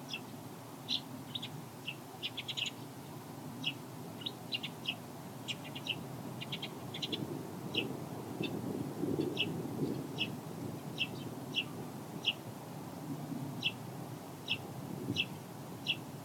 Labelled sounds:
Eurasian Tree Sparrow (Passer montanus)